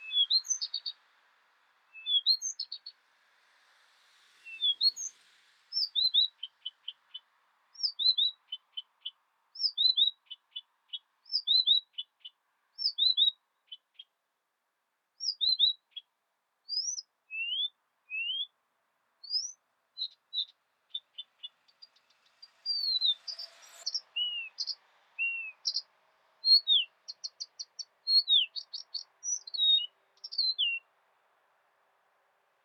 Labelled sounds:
Blyth's Reed Warbler (Acrocephalus dumetorum)
- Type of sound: song